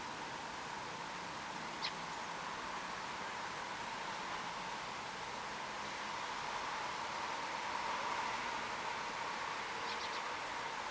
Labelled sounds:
Fieldfare (Turdus pilaris)
- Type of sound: flight call
- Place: Great Britain (near Hemel Hempstead), Hertfordshire, England, United Kingdom
- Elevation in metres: 100
- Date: 2020-11-07 08:00